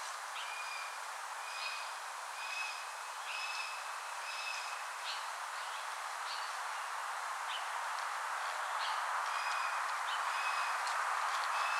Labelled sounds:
Harris's Hawk (Parabuteo unicinctus)
- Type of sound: call